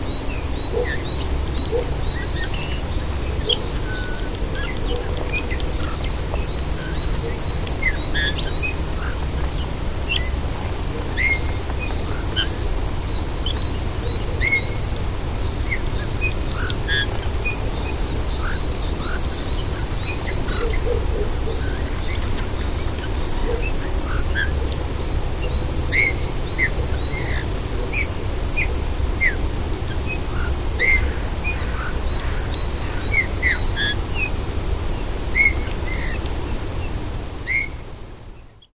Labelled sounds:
Eurasian Bullfinch (Pyrrhula pyrrhula)
- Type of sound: song